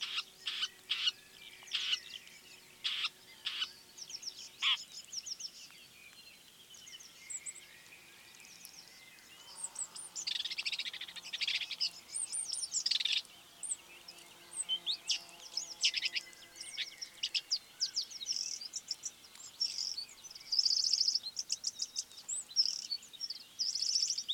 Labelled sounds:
Red-backed Shrike (Lanius collurio)